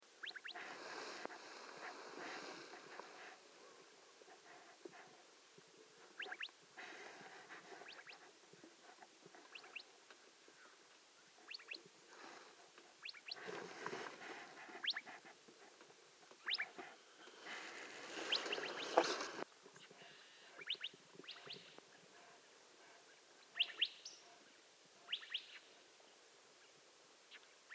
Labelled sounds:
Curve-billed Thrasher (Toxostoma curvirostre)
- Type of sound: call, song
- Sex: male
- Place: Leslie Canyon National Wildlife Refuge, Cochise County, Arizona, United States
- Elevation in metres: 1400
- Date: 2020-10-14 05:59
- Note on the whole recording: multiple individuals calling at dawn; the first bird recorded (before 0:20) is the one that then sings (or same location); brief palmeri after 0:20 and then after partial annotation removed at 2:52, the same bird as recorded in the same area the night before and on prior visits; vocal types of two subspecies present, suspected that the palmeri is a dispersing bird (celsum seems to be the regular subspecies here)